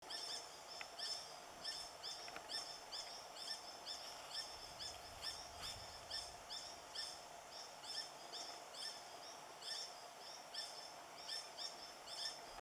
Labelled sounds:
Green Hermit (Phaethornis guy)
- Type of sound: call
- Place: Hotel Tinamú Birding Nature Reserve, Colombia
- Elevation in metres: 1000
- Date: 2014-10-16 10:30